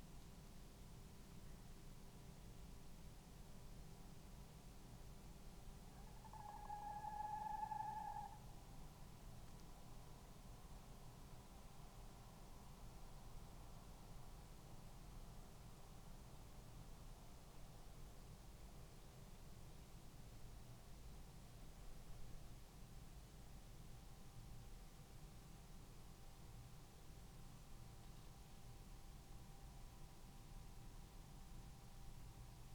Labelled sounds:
Tawny Owl (Strix aluco)